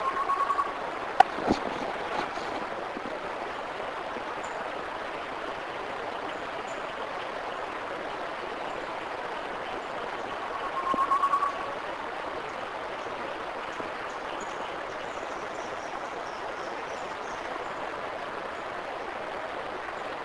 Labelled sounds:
Grey-naped Antpitta (Grallaria griseonucha)
- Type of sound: song
- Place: La Mucuy, Sierra Nevada NP, Merida, Venezuela
- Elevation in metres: 2400